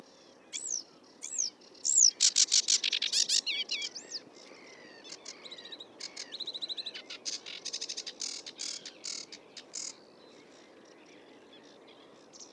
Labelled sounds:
Sedge Warbler (Acrocephalus schoenobaenus)
- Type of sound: song
- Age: adult
- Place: Daviaud - Le Coton, France
- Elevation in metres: 0
- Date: 2023-04-21 07:34